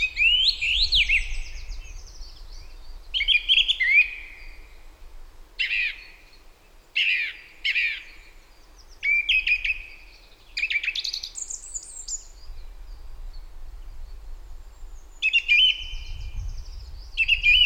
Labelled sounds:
Song Thrush (Turdus philomelos)
- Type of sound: song